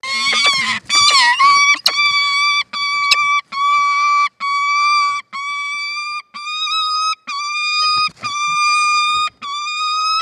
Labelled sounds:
Peregrine Falcon (Falco peregrinus)
- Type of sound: call
- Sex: female
- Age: adult
- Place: Kielder Forest, Northumberland, England, United Kingdom
- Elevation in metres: 200
- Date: 2004-05-30 09:30
- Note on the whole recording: prolonged wailing after food drop by male; very close, mic on nesting ledge, under licence